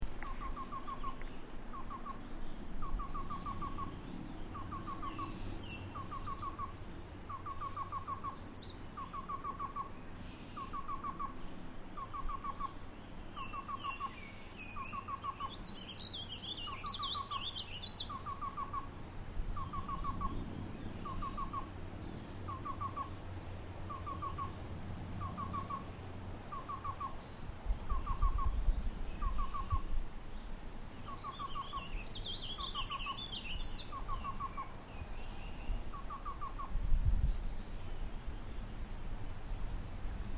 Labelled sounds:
Black-billed Cuckoo (Coccyzus erythropthalmus)
- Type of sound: song
- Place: Kent, Litchfield, Connecticut, United States
- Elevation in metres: 120
- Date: 2012-05-20 17:00
- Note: Bird calling from tall trees in small clearing beside trail, next to Housatonic River